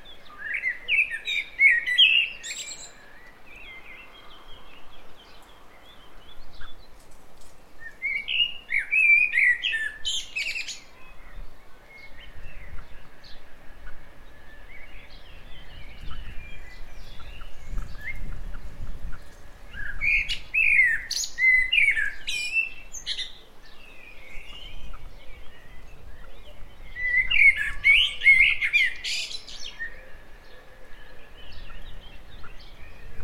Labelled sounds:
Common Blackbird (Turdus merula)
- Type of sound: song